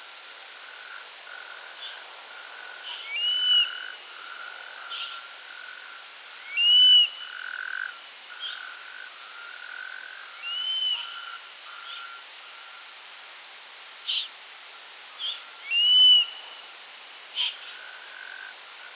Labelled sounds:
Eurasian Stone-curlew (Burhinus oedicnemus)